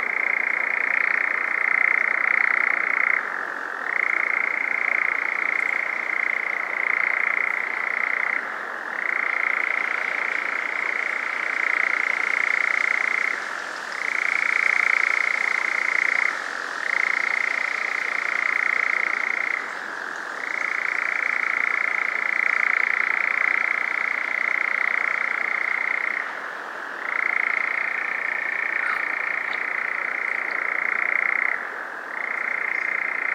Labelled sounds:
European Nightjar (Caprimulgus europaeus)
- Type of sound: song